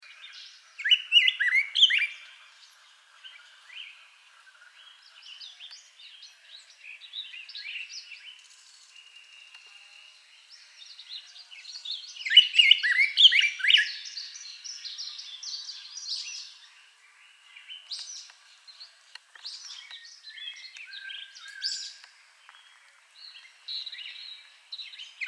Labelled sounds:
Yellow Grosbeak (Pheucticus chrysopeplus)
- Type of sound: song
- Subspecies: dilutus
- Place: Minas Nuevas, Álamos, Sonora, Mexico
- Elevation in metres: 400
- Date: 2019-07-22 06:35